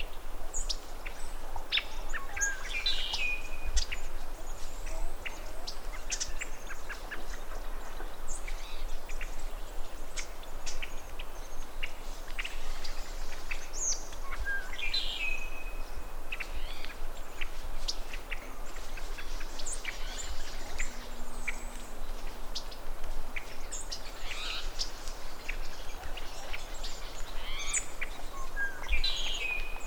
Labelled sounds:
American Robin (Turdus migratorius)
- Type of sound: call